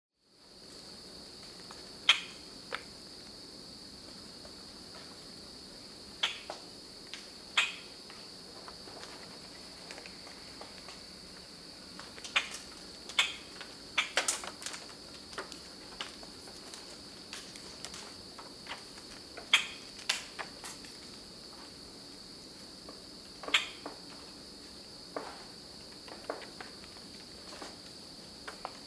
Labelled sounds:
Common Grackle (Quiscalus quiscula)
- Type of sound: call
- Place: Tosohatchee Wildlife Management Area, Orange County, Florida, United States
- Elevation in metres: 10
- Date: 2017-03-27 09:11
- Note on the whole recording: three foraging high in trees, they're dropping stuff out of the trees